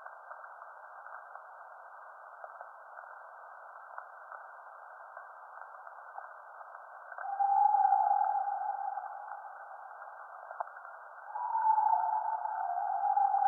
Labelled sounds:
Tawny Owl (Strix aluco)
- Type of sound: song